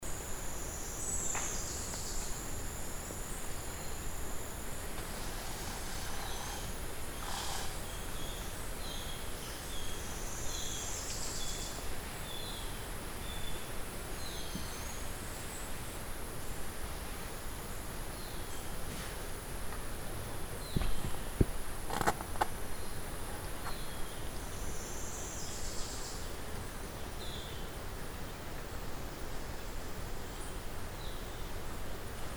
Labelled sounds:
Tropical Parula (Setophaga pitiayumi)
- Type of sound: song
- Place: Nuevo Mundo, Resguardo Indígena Jardín de la Sierra, Orito, Putumayo, Colombia
- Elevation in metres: 1100
- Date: 2016-05-23 11:00
- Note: faint cf. Phylloscartes sp. song way in the background.... does not match anything I am aware of from the area. THANKS to Niels Krabbe & Dusan Brinkhuizen for ID